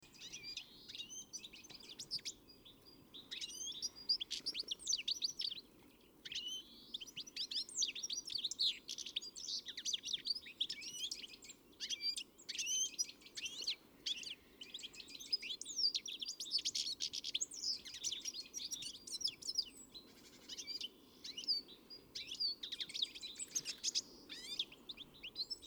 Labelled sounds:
European Goldfinch (Carduelis carduelis)
- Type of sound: song
- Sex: male
- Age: adult
- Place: Høsbjør, Ringsaker, County of Hedmark, Norway
- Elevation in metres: 150
- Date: 2021-02-12 14:53